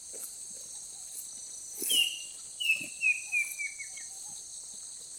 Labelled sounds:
Blue-breasted Kingfisher (Halcyon malimbica)
- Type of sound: song
- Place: Mole National Park, Ghana
- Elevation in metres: 460
- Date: 2019-11-11 11:00